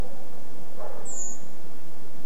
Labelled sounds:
Redwing (Turdus iliacus)
- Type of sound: nocturnal flight call
- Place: Beaumont-lès-Valence, Drôme, Auvergne-Rhône-Alpes, France
- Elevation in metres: 150
- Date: 2020-04-03 23:58